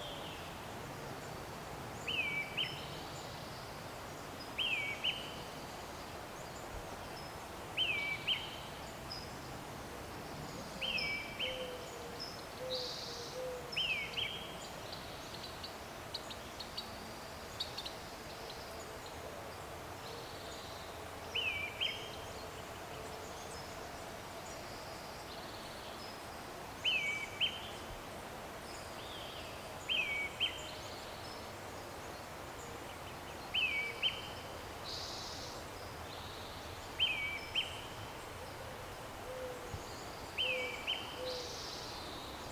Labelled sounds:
Olive-sided Flycatcher (Contopus cooperi)
- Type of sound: call